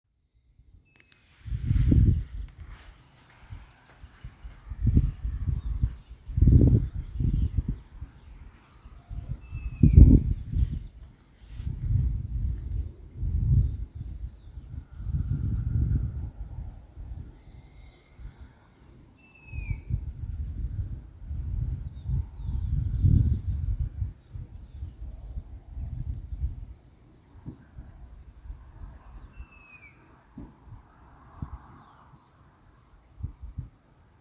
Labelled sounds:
Striped Owl (Asio clamator)
- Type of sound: call
- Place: Augusto N. Martinez (Mundugleo) (near El Conde), Cantón Ambato, Tungurahua, Ecuador
- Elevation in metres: 2700
- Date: 2022-12-09 18:00